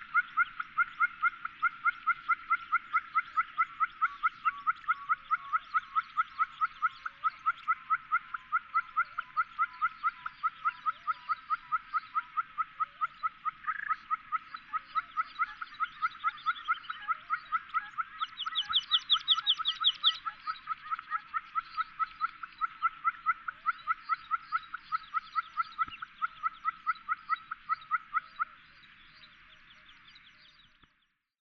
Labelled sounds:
Northern Red-billed Hornbill (Tockus erythrorhynchus)
- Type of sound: song